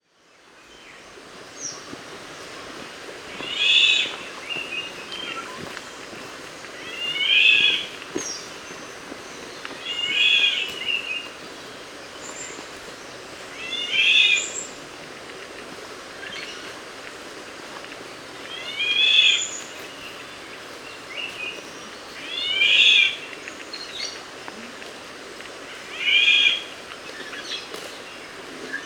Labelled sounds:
Indian Golden Oriole (Oriolus kundoo)
- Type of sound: alarm call
- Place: Aralam Wildlife Sanctuary, India
- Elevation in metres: 100
- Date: 2023-03-12 17:00